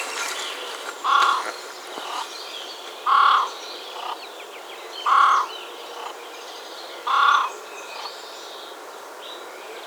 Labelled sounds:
Great Crested Grebe (Podiceps cristatus)
- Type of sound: call, song, ouor call
- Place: Włodawa (near Żłobek), włodawski, lubelskie, Poland
- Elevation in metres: 160
- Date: 2019-03-21 09:00